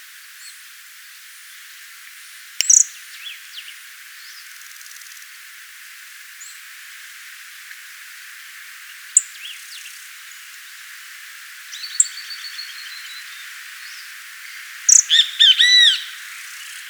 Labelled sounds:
Saffron Finch (Sicalis flaveola)
- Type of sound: song